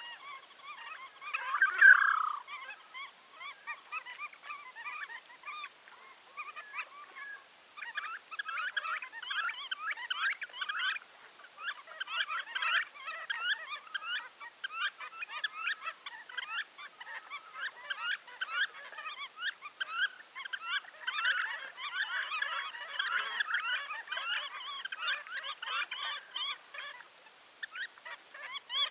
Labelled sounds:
Hooded Grebe (Podiceps gallardoi)